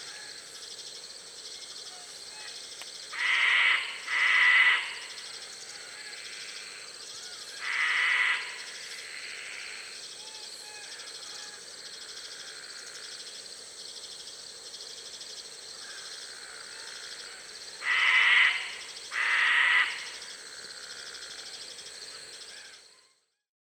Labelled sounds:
Sulphur-crested Cockatoo (Cacatua galerita)
- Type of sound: call